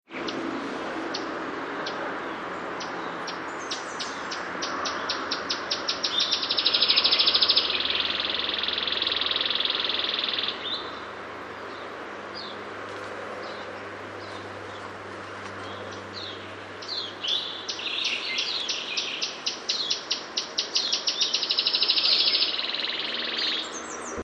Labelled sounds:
Knysna Warbler (Bradypterus sylvaticus)
- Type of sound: song
- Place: Kirstenbosch, Cape Town, South Africa
- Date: 2006-12-27